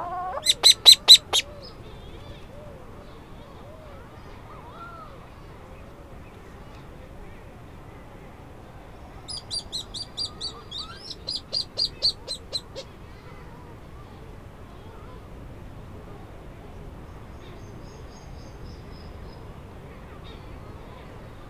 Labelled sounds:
Black-winged Petrel (Pterodroma nigripennis)
- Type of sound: call